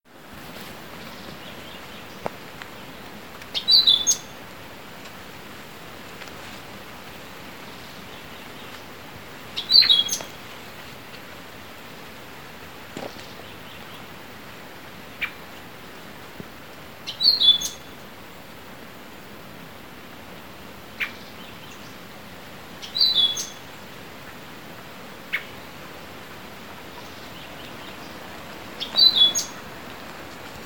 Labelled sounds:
Orange-billed Nightingale-Thrush (Catharus aurantiirostris)
- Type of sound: song
- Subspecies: aurantiirostris
- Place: Cesar, Manaure, Serranía del Perijá, arriba de El Cinco, Colombia
- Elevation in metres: 2800
- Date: 2017-12-06 06:00